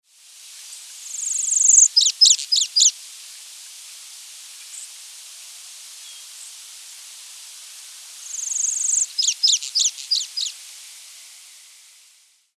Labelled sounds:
Ash-breasted Sierra Finch (Geospizopsis plebejus)
- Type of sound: call
- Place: Putre, Parinacota, I Region, Chile
- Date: 2001-07-29